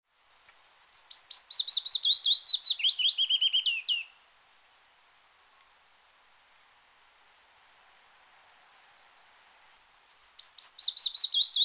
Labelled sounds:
Willow Warbler (Phylloscopus trochilus)
- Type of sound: song
- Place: Hornborgasjön, Västra Götalands län, Sweden
- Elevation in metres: 120
- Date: 1965-05-17 00:00